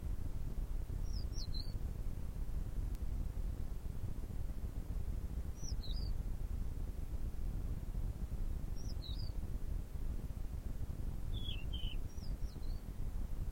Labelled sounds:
Rufous-naped Lark (Mirafra africana)
- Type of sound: song
- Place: Mara Siria Camp, Mara Triangle, Kenya
- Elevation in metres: 1800
- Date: 2014-10-24 12:30